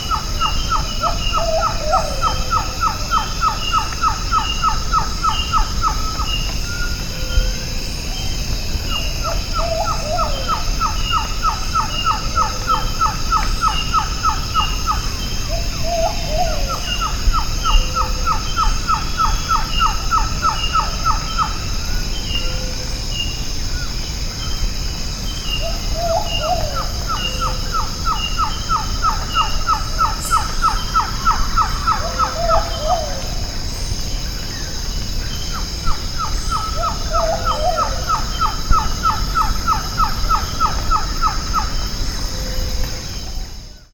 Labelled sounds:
Green-backed Trogon (Trogon viridis)
- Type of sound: song